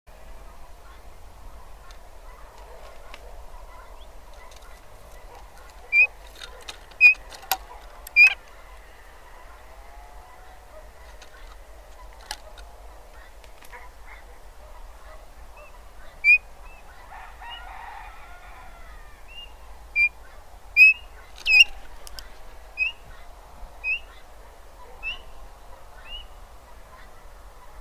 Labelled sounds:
Black-winged Kite (Elanus caeruleus)
- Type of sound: call, flight call
- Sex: female, male
- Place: espartinas, sevilla, andalucía, Spain
- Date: 2017-01-07